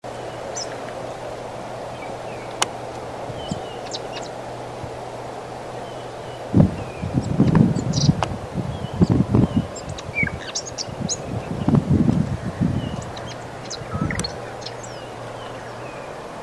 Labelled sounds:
Inland Thornbill (Acanthiza apicalis)
- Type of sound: call, song
- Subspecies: apicalis
- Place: Fitzgerald River NP, WA, Australia
- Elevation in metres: 120
- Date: 2014-08-31 10:30